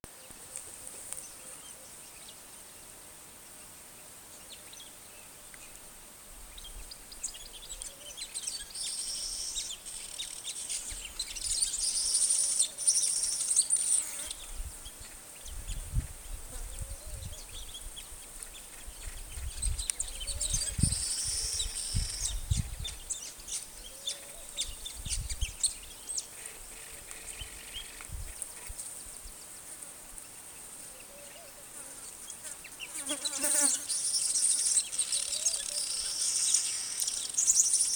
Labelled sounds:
Village Weaver (Ploceus cucullatus)
- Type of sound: call
- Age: adult
- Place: Agrimé, Zogbodomey, Zou, Benin
- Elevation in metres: 30
- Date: 2024-01-18 16:35
- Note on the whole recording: Sound recording was normalised, High pass filter (250Hz) was applied